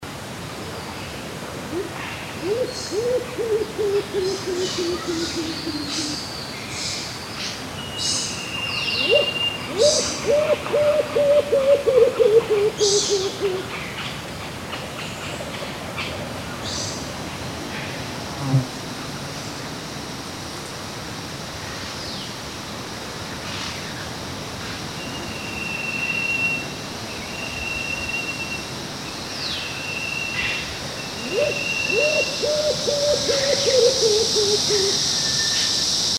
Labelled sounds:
Island Imperial Pigeon (Ducula pistrinaria)
- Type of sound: song
- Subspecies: pistrinaria
- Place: Ranongga, Western Province, Solomon Islands
- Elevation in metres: 150
- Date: 2006-12-15 07:40
- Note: Not seen. Tape ref. B 640-655